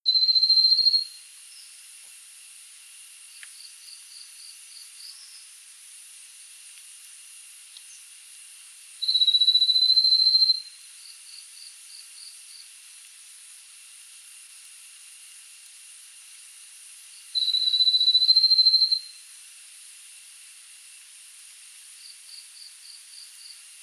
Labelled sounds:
Grey-throated Babbler (Stachyris nigriceps)
- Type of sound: song
- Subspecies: davisoni
- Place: Fraser's Hill, Pahang, Malaysia
- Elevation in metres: 820
- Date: 1988-02-15 08:00